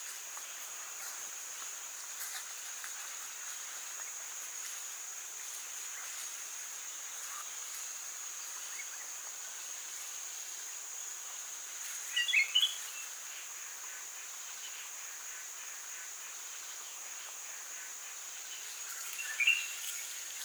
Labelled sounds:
Purple-headed Starling (Hylopsar purpureiceps)
- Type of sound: call